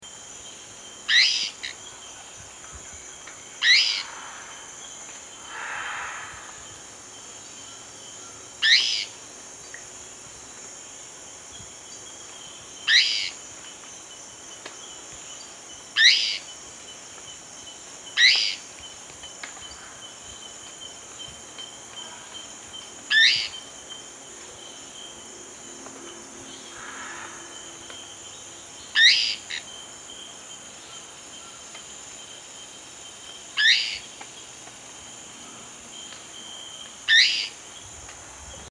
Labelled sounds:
Lesser Kiskadee (Philohydor lictor)
- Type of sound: song
- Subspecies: lictor
- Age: adult
- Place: Cirandeira Bela, Manacapuru, Amazonas, Brazil
- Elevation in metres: 20
- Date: 2020-07-02 06:30